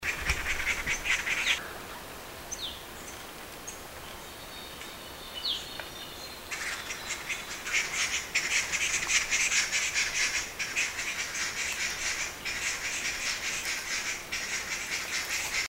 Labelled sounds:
Band-backed Wren (Campylorhynchus zonatus)
- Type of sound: call
- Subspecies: restrictus
- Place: Finca El Pilar, San Cristobal El Bajo, Sacatepequez, Guatemala
- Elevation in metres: 1700
- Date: 2013-03-03 16:00
- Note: Several birds moving through the canopy next to the trail